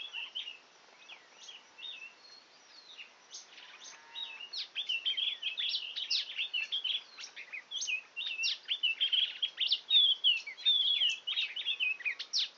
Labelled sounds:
White-browed Scrub Robin (Cercotrichas leucophrys)